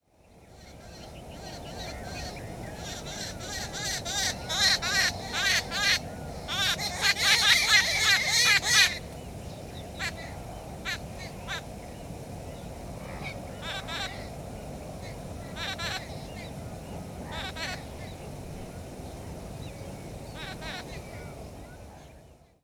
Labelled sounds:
Large Grey Babbler (Argya malcolmi)
- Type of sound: call
- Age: adult
- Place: Hanchinal, Bijapur, Karnataka, India
- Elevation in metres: 550
- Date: 2019-12-29 07:30